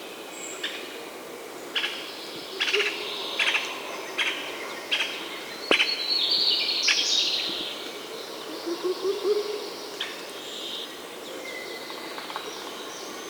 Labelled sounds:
White-backed Woodpecker (Dendrocopos leucotos)
- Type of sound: call
- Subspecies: uralensis
- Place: Road to Teplie Ozera, Irkutsk Oblast, Russian Federation
- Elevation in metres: 480
- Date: 2019-06-20 05:00